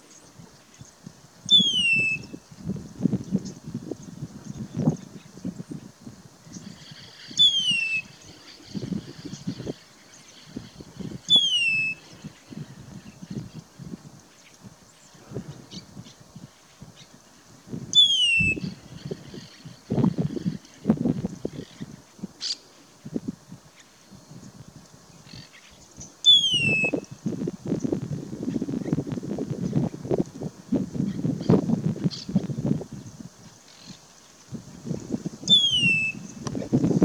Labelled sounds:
Scarlet-headed Blackbird (Amblyramphus holosericeus)
- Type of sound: call
- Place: San Mayo, Partido de Tres Arroyos, Buenos Aires, Argentina
- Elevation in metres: 120
- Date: 2018-04-27 15:30